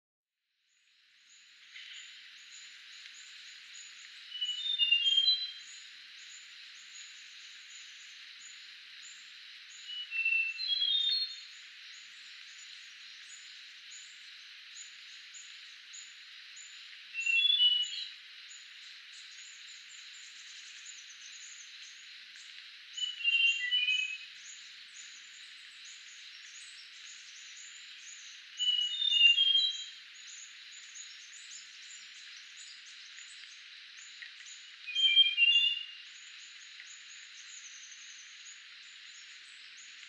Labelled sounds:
White-tailed Robin (Myiomela leucura)
- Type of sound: song
- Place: Bishop trail area. Fraser's Hill (Bukit Fraser), Pahang, Malaysia
- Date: 2014-05-28 16:30